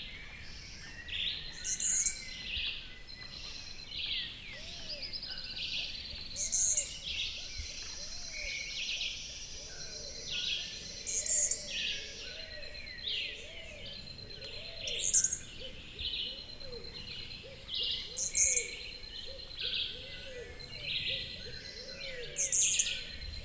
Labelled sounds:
Uniform Finch (Haplospiza unicolor)
- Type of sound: song